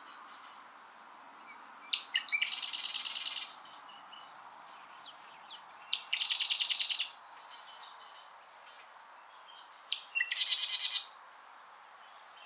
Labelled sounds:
Marsh Wren (Cistothorus palustris)
- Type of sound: song